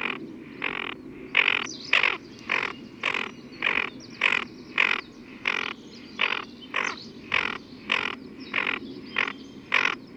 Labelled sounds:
Tufted Duck (Aythya fuligula)